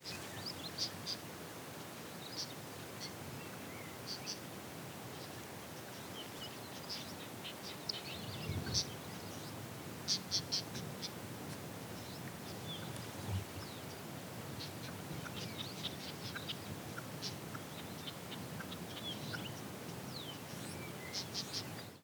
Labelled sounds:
Western Black-eared Wheatear (Oenanthe hispanica)
- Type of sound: song
- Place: Tanoeiro, Castro Marim, Faro, Portugal
- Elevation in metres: 80
- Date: 2020-06-02 16:51